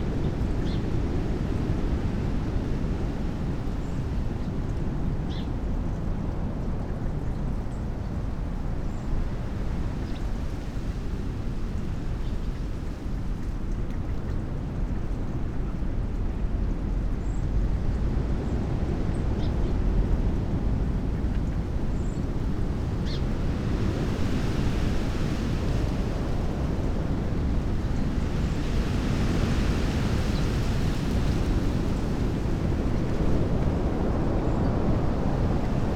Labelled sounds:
Eurasian Tree Sparrow (Passer montanus)